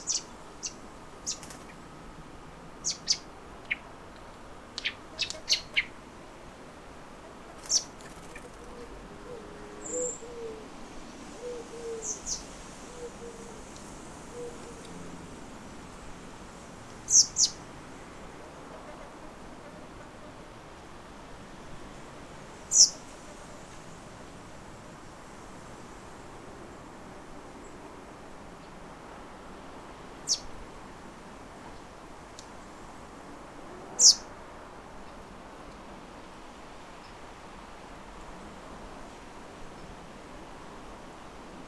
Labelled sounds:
Common Blackbird (Turdus merula)